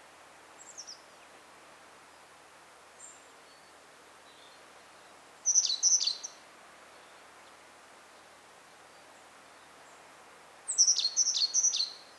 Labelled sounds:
African Blue Tit (Cyanistes teneriffae)